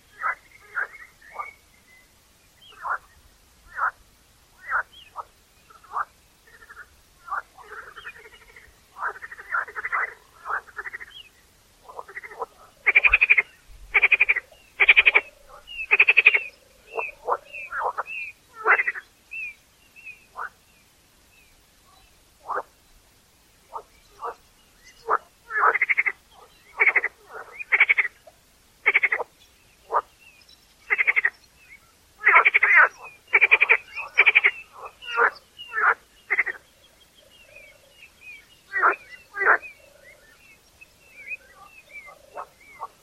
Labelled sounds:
Little Ringed Plover (Charadrius dubius)